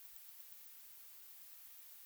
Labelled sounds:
Common Pipistrelle (Pipistrellus pipistrellus)
- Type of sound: social call
- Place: Gemeinde Schlins (near Schlins), Feldkirch, Vorarlberg, Austria
- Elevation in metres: 500
- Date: 2008-06-22 22:00
- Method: emerging from roost
- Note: Wochenstube der Zwergfledermaus abendliche Ausflugsbeobachtung Rufe aus dem Quartier nachdem die erste der ausgeflogenen Fledermäuse wieder beim Quartier aufgetaucht ist